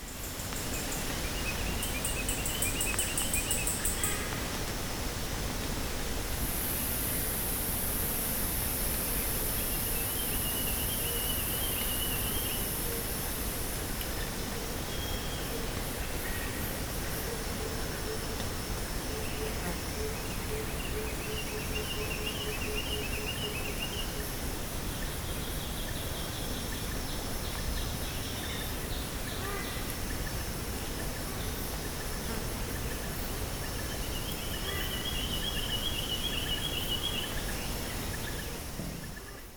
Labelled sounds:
Grey Longbill (Macrosphenus concolor)
- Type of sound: song
- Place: Mabira Forest Reserve (The Rain Forest Lodge), Buikwe district, Uganda
- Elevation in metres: 1300
- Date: 2013-12-01 16:00